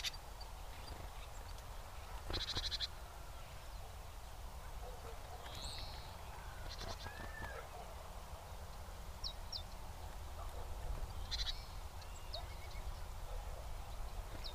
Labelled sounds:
Great Tit (Parus major)
- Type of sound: call